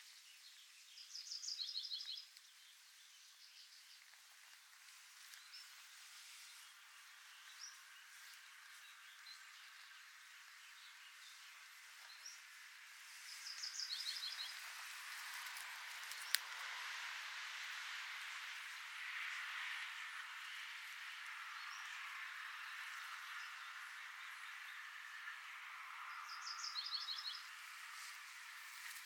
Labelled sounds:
MacGillivray's Warbler (Geothlypis tolmiei)
- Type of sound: song
- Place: Steamboat Springs, Routt County, Colorado, United States
- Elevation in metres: 2400
- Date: 2017-06-03 07:00
- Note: Aspen hillside. Recording high-pass filtered